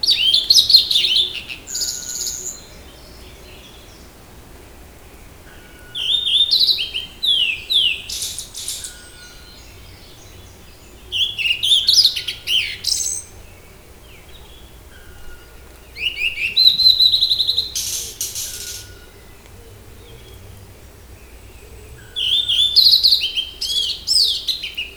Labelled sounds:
Blue-and-white Flycatcher (Cyanoptila cyanomelana)
- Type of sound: song